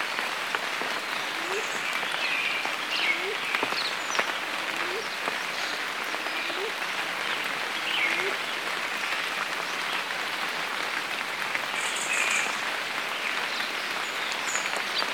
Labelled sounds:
Common Myna (Acridotheres tristis)